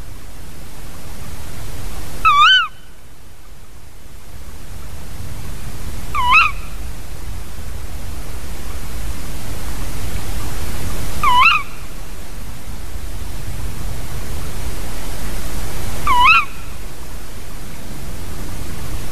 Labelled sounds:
Tawny Owl (Strix aluco)